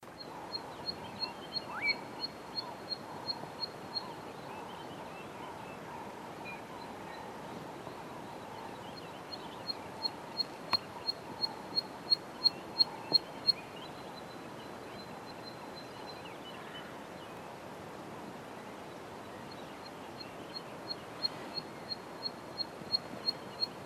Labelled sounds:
Neddicky (Cisticola fulvicapilla)
- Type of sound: call
- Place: Grahamstown, Western District, Eastern Cape, South Africa
- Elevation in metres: 360
- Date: 2019-04-28 13:00
- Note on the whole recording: The bicycle pump call of a Neddicky recorded from a bird in a bush near the roadside on a warm, calm autumn morning